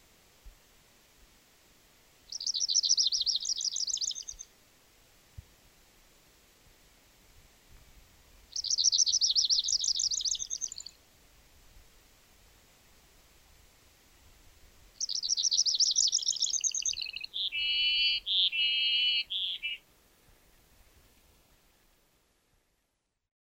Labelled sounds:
Ochre-breasted Pipit (Anthus nattereri)
- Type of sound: song